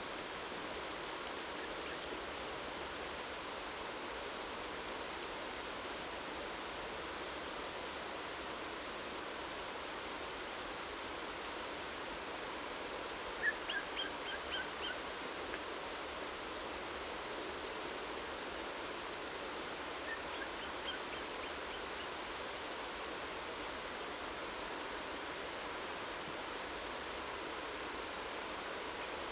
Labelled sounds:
Siberian Jay (Perisoreus infaustus)
- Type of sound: call